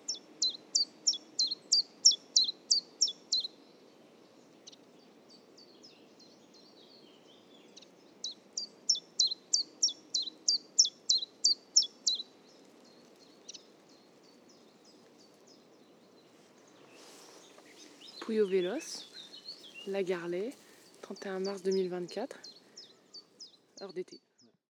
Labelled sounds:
Common Chiffchaff (Phylloscopus collybita)
- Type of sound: song